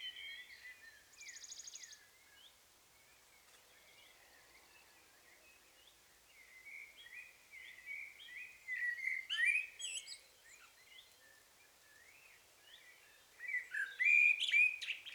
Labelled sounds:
Common Blackbird (Turdus merula)
- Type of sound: song